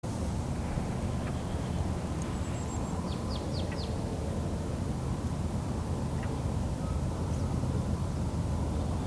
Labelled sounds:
Great Tit (Parus major)
- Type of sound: call
- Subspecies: bokharensis
- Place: Shieli District, Kyzylorda Province, Kazakhstan
- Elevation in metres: 140
- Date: 2014-05-02 07:00